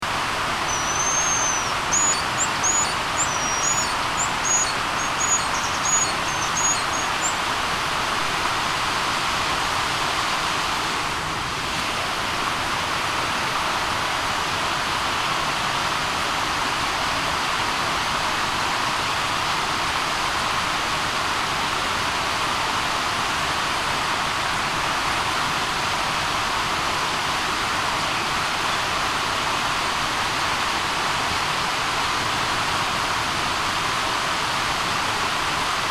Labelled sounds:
Maroon-belted Chat-Tyrant (Ochthoeca thoracica)
- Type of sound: song
- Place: La Granja minecamp, Chotas, Cajamarca, Peru
- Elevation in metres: 2200
- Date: 2008-08-04 8:45
- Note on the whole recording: lots of river noise, but that's why it's singing so high!